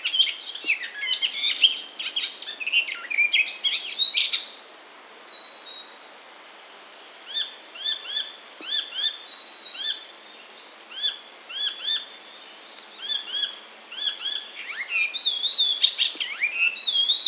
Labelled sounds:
Icterine Warbler (Hippolais icterina)
- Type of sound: song